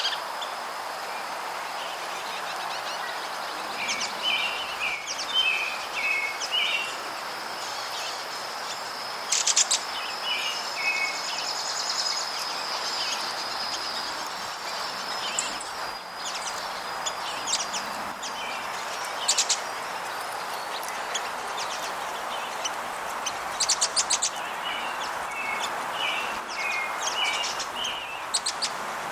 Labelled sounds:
Brown-headed Nuthatch (Sitta pusilla)
- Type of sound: call